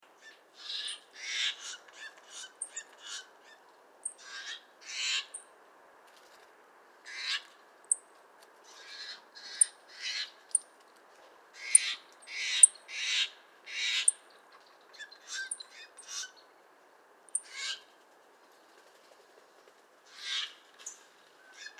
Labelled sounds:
Steller's Jay (Cyanocitta stelleri)
- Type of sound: call
- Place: P.N. Cascada de Basaseachic, Chihuahua, Mexico
- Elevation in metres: 2100
- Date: 2021-08-15 07:48
- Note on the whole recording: subspecies murky, between macrolopha and diademata?; three birds, mostly quiet calling; includes a fledged juvenile fluttering its wings; interval shortened at 0:26, again some begging probably involved